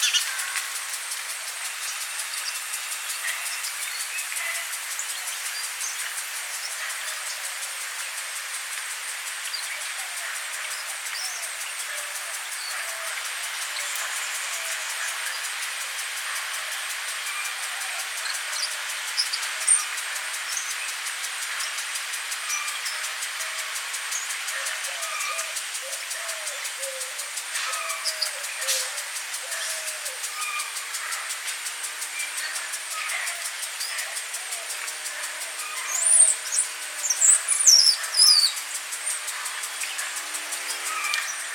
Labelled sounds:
Bronzed Cowbird (Molothrus aeneus)